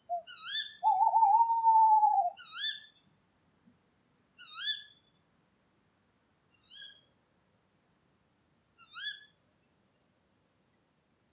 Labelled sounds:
Tawny Owl (Strix aluco)